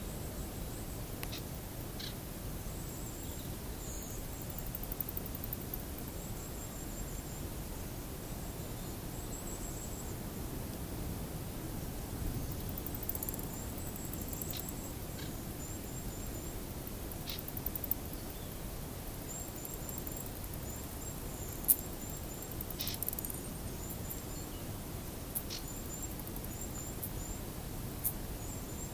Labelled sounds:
Eurasian Reed Warbler (Acrocephalus scirpaceus)
- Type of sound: call
- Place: Barleycove, County Cork, Ireland
- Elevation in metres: 0
- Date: 2022-10-23 08:00